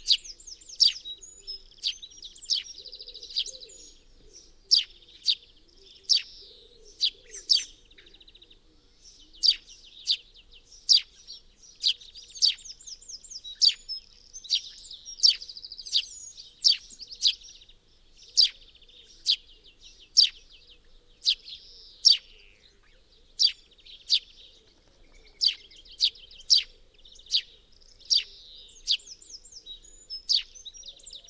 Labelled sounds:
Eurasian Tree Sparrow (Passer montanus)
- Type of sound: call